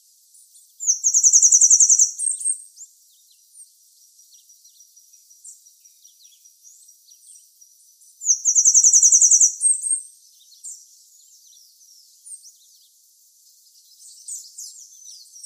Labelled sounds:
Temminck's Seedeater (Sporophila falcirostris)
- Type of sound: song
- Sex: male
- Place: Green Trail, Reserva Ecológica de Guapiaçu, RJ, Brazil
- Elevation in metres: 170
- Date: 2015-08-20 13:30